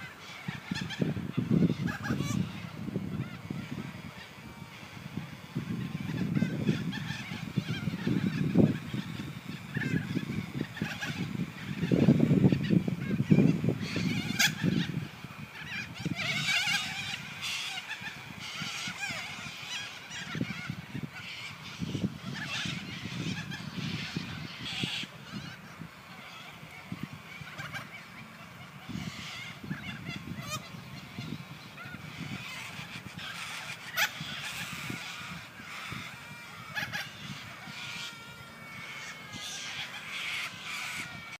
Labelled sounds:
Long-billed Corella (Cacatua tenuirostris)
- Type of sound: call